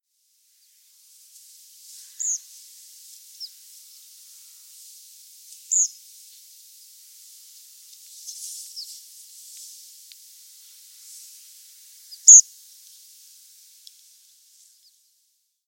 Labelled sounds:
Tree Pipit (Anthus trivialis)
- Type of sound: flight call
- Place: Castricum, Castricum, Noord-Holland, Netherlands
- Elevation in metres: 10
- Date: 2018-09-02 08:30